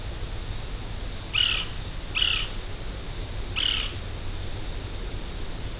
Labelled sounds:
Australian Owlet-nightjar (Aegotheles cristatus)
- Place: Yallingup, City of Busselton, Western Australia, Australia
- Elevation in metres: 10
- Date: 2023-03-29 21:00